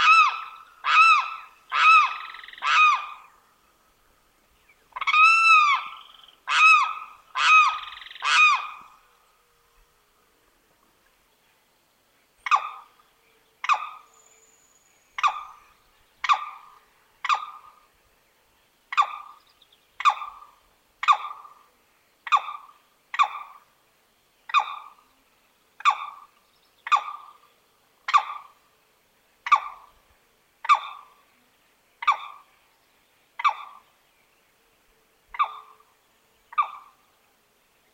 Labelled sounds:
Limpkin (Aramus guarauna)
- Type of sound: call